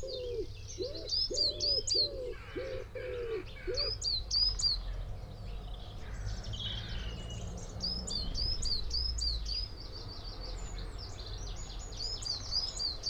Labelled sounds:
Common Chaffinch (Fringilla coelebs)
- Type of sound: song